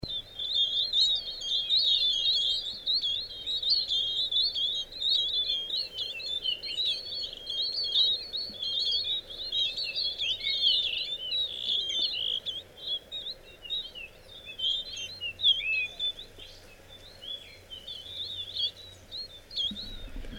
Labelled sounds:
Hooded Mannikin (Lonchura spectabilis)
- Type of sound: communal song, song
- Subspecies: wahgiensis
- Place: Rondon Ridge, Mount Hagen, Dei District, Western Highlands Province, Papua New Guinea
- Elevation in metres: 1600
- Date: 2007-06-30 09:26
- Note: Ssp inferred from location only. Flock of about 15 individuals, at least 6 males